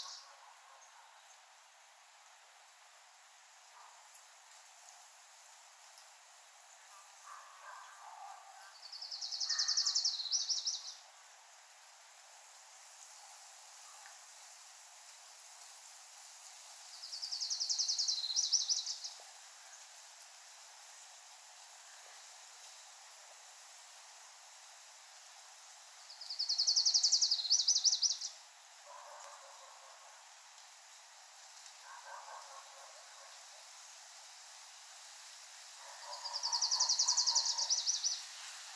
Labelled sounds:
Lucy's Warbler (Leiothlypis luciae)
- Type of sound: song